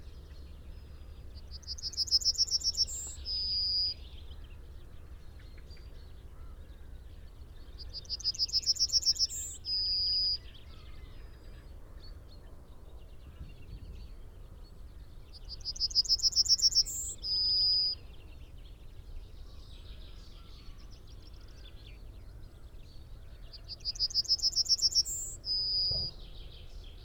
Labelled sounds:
Yellowhammer (Emberiza citrinella)
- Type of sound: song